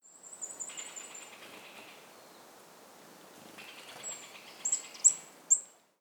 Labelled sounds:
Middle Spotted Woodpecker (Dendrocoptes medius)
- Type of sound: call
- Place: Pozantı, Adana, Turkey
- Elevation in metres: 1800
- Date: 2020-12-17 10:05